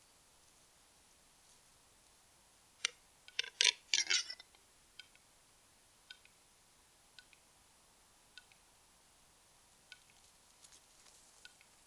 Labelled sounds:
Western Capercaillie (Tetrao urogallus)
- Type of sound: song